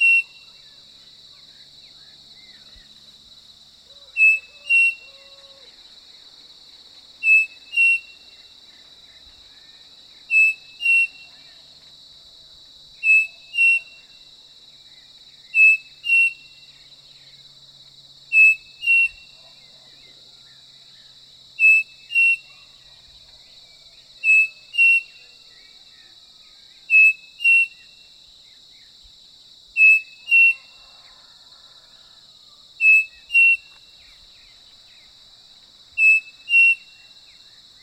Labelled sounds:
Striped Cuckoo (Tapera naevia)
- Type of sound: call